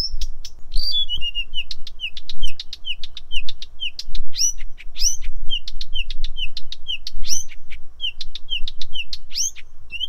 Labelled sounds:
Blyth's Reed Warbler (Acrocephalus dumetorum)